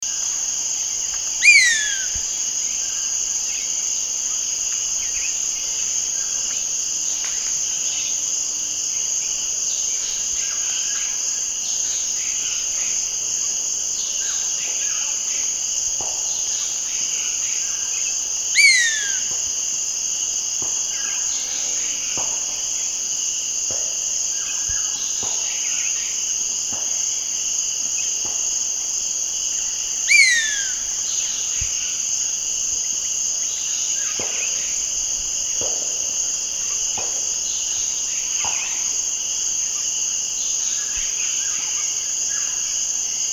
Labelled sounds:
Lizard Buzzard (Kaupifalco monogrammicus)
- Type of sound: call, perched
- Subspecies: meridionalis
- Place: Dzalamyama - s of lodge nr dambo, Central Region, Malawi
- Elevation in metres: 1200
- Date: 2015-12-12 08:04